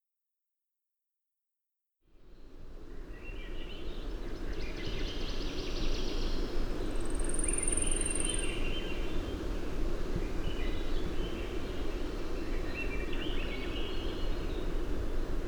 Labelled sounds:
Blackpoll Warbler (Setophaga striata)
- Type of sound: song
- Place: Fraser-Fort George G, Fraser-Fort George, British Columbia, Canada
- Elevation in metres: 700
- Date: 2017-06-10 15:00